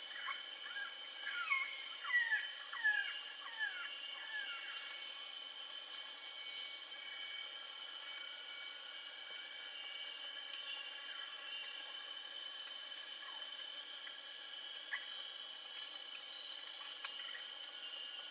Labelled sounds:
Raffles's Malkoha (Rhinortha chlorophaea)